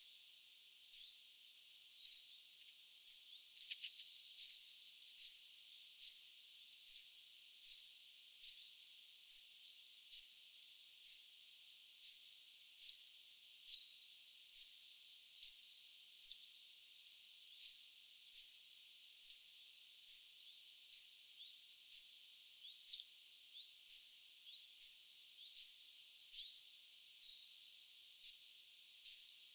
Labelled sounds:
Tree Pipit (Anthus trivialis)
- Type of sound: alarm call